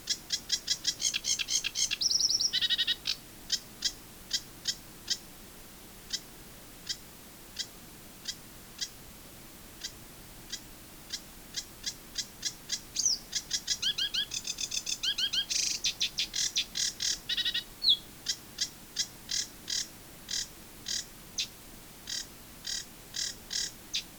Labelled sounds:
Sedge Warbler (Acrocephalus schoenobaenus)
- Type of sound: song